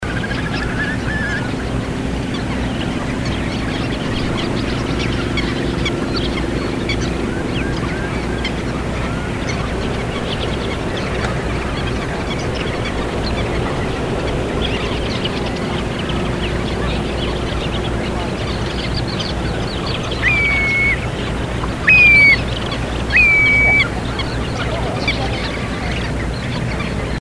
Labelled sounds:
Eurasian Curlew (Numenius arquata)
- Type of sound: call, song
- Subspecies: orientalis
- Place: Laem Phak Bia, Phetchaburi, Thailand
- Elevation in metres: 0
- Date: 2012-01-23
- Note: A large group of birds in one of the salt pans